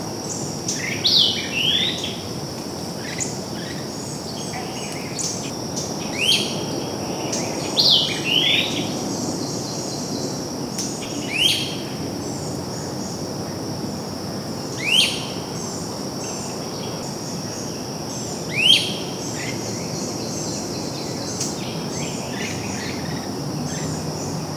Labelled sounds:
Great Crested Flycatcher (Myiarchus crinitus)
- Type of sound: song
- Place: BREC Frenchtown Road Conservation Area, East Baton Rouge Parish, Louisiana, United States
- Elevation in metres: 10
- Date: 2017-04-15 09:30